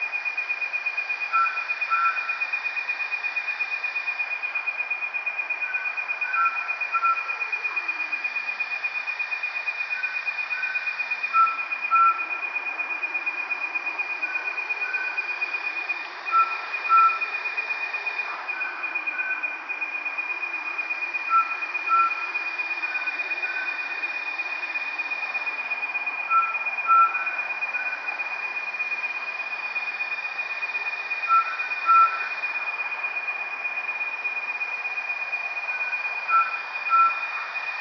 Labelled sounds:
Mountain Scops Owl (Otus spilocephalus)
- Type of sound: song
- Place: Doi Inthanon, Chiang Mai, Thailand
- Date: 2017-12-09 19:30